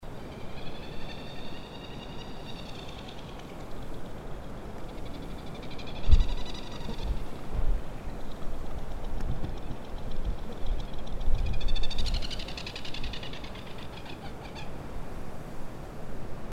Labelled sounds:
Trindade Petrel (Pterodroma arminjoniana)
- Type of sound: call
- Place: Trindade Is., Arquipélago de Trindade e Martim Vaz, Brazil
- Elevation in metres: 200
- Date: 2011-05-02 11:18
- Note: windy place. several individuals. different call at the end of recording